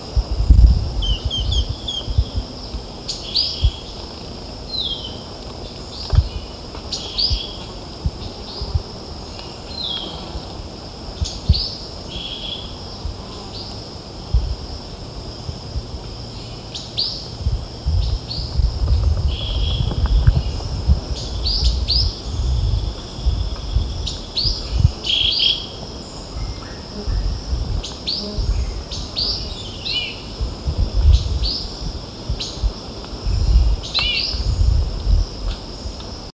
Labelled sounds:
White-winged Tanager (Piranga leucoptera)
- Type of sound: call